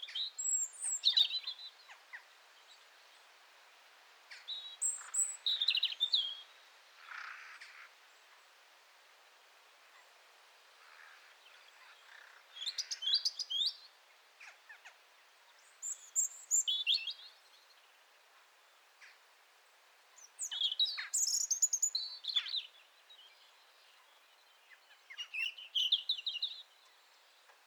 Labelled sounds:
European Robin (Erithacus rubecula)
- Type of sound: song